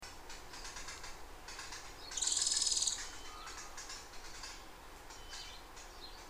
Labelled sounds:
Olivaceous Woodcreeper (Sittasomus griseicapillus)
- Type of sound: song
- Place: Puntarenas, Costa Rica
- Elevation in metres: 1400
- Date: 2013-05-27 13:20